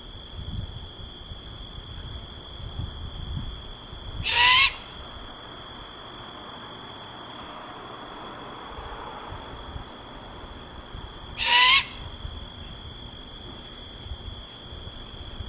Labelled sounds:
Great Horned Owl (Bubo virginianus)
- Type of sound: begging call